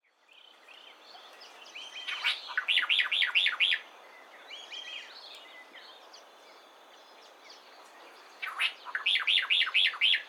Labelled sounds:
Lesser Swamp Warbler (Acrocephalus gracilirostris)
- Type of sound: song
- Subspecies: parvus
- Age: adult
- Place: Nyarutarama Lake, Kigali City, Rwanda
- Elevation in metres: 1400
- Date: 2023-07-23 07:00